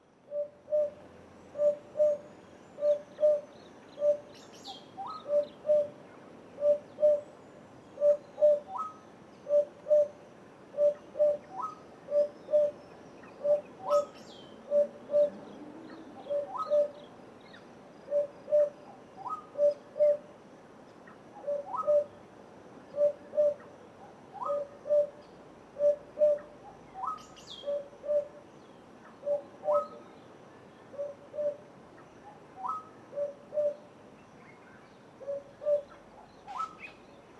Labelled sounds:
African Cuckoo (Cuculus gularis)
- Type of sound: call
- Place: Choma, Choma, Southern Province, Zambia
- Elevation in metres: 1400
- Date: 2016-12-15 05:30
- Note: Bird calling early in the morning before sunrise in summer